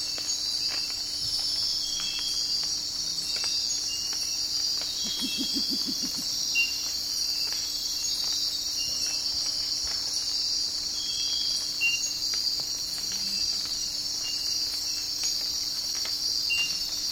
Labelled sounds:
Spectacled Owl (Pulsatrix perspicillata)